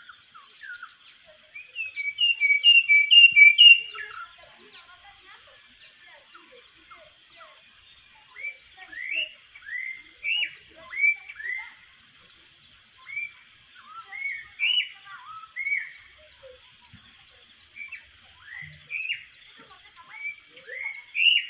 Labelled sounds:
Rüppell's Robin-Chat (Cossypha semirufa)
- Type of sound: imitation